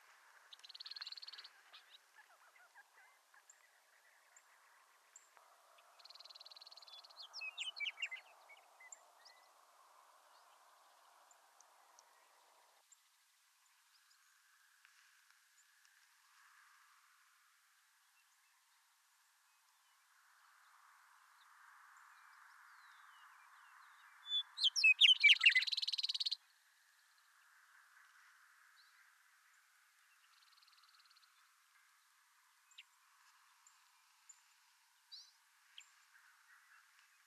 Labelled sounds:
Western Meadowlark (Sturnella neglecta)